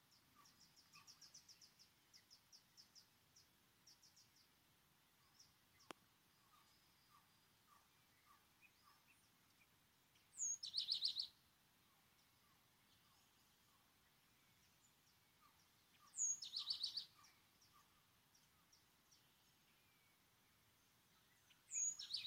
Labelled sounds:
Spotted Towhee (Pipilo maculatus)
- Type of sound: call, song, subsong
- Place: Atecuaro, Michoacán, Mexico
- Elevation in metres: 2500
- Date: 2020-03-22 08:03